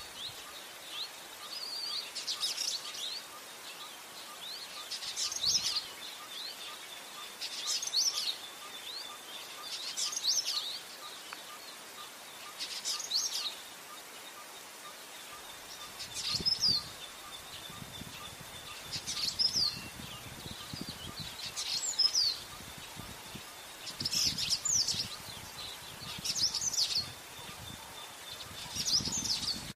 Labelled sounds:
Dusky Indigobird (Vidua funerea)
- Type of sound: call